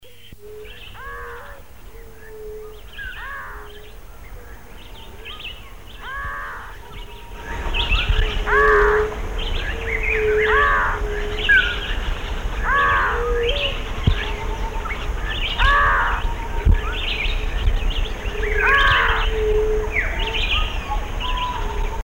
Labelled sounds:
Black-backed Antshrike (Thamnophilus melanonotus)
- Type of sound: call
- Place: Reserva Los Besotes_Vereda Los Besotes (Cerro Los Besotes), municipio Valledupar, Cesar, Colombia
- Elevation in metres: 470
- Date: 2001-05-23 10:00